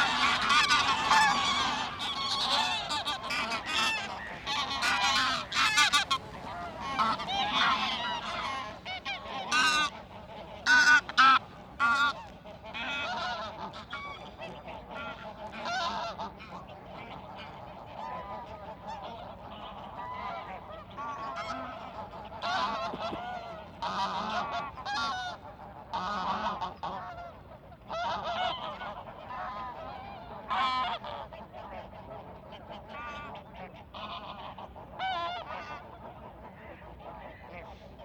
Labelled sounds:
Greylag Goose (Anser anser)